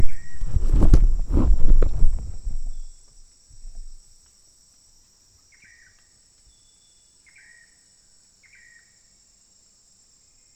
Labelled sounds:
Blue-backed Manakin (Chiroxiphia pareola)
- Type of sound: call
- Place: Tupana lodge, Amazonas, Brazil
- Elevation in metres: 50
- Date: 2009-04-13